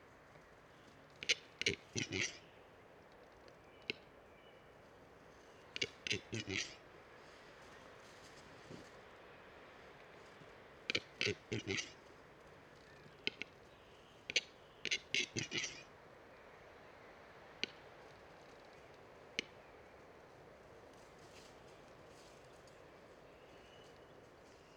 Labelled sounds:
Western Capercaillie (Tetrao urogallus)